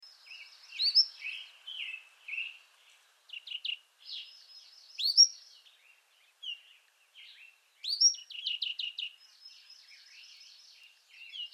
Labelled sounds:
Cordilleran Flycatcher (Empidonax occidentalis)
- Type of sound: call
- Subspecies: hellmayri
- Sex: male
- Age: adult
- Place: Strayhorse Campground area, Greenlee County, Arizona, United States
- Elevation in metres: 2300
- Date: 2018-05-31 08:58